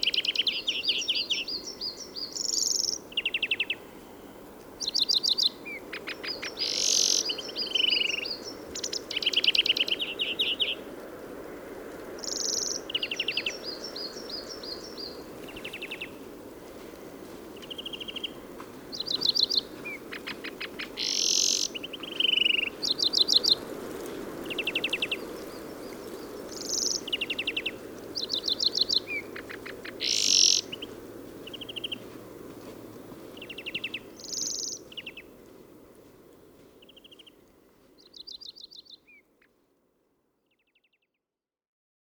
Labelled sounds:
European Greenfinch (Chloris chloris)
- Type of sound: song